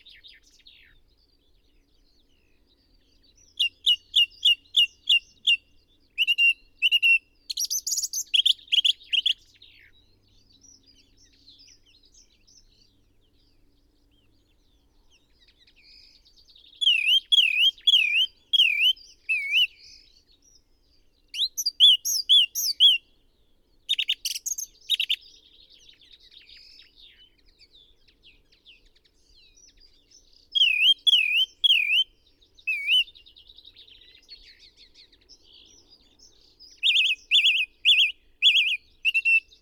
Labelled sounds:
Song Thrush (Turdus philomelos)
- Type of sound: song